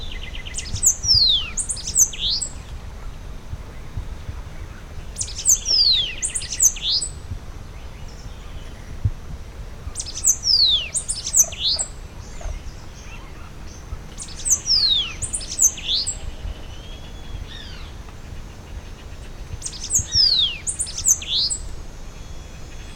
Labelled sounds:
Bananaquit (Coereba flaveola)
- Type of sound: song
- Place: Manaus, Amazonas, Brazil
- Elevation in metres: 60
- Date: 2016-10-19 07:00